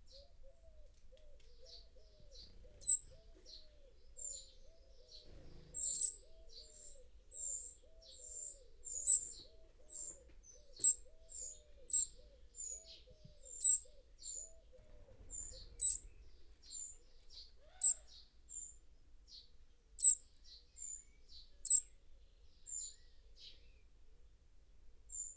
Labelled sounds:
Eurasian Wren (Troglodytes troglodytes)
- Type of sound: call